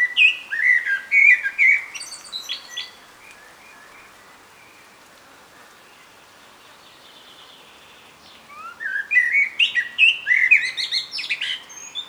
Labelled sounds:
Common Blackbird (Turdus merula)
- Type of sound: song